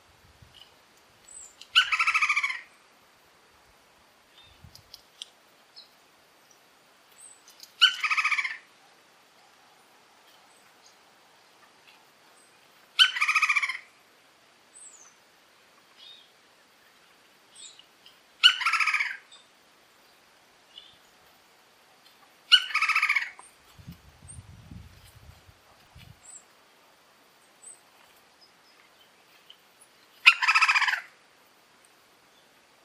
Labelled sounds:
Lineated Woodpecker (Dryocopus lineatus)
- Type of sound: call, song
- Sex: male
- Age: adult
- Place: Urupema. Pousada Rio dos Touros, Santa Catarina, Brazil
- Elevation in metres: 1400
- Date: 2022-05-12 13:39